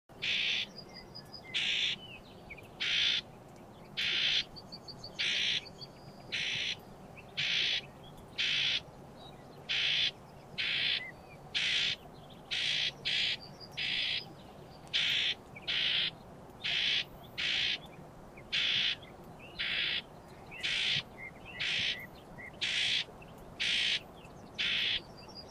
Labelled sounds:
Common Whitethroat (Curruca communis)
- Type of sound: call
- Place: Brandenburg (near Heidesee), Brandenburg, Germany
- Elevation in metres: 40
- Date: 2017-06-29 06:11